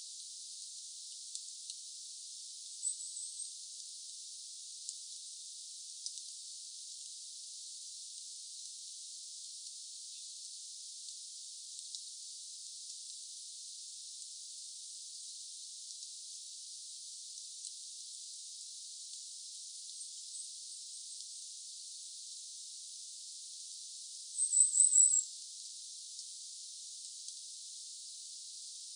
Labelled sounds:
Goldcrest (Regulus regulus)
- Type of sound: call